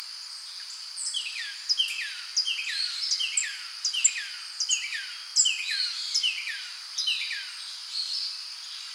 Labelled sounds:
Carolina Wren (Thryothorus ludovicianus)
- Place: Hendrix Habitat - Fairview, Williamson County, Tennessee, United States
- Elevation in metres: 260
- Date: 2020-10-09 08:00